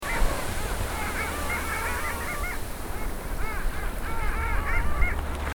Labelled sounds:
Long-tailed Duck (Clangula hyemalis)
- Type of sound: call
- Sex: male
- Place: Hotel Rd End (near Virkie), Shetland Islands, Scotland, United Kingdom
- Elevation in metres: 0
- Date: 2019-12-23 09:30
- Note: Calls from birds in West Voe accompanied by display; some wave noise